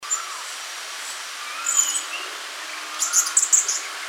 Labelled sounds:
Blue-crowned Hanging Parrot (Loriculus galgulus)
- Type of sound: call, song
- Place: Taman Negara, Pahang, Malaysia
- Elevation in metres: 100
- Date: 2014-03-24 13:30
- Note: Same individual, probably, as XC173106. The bird was in a fig tree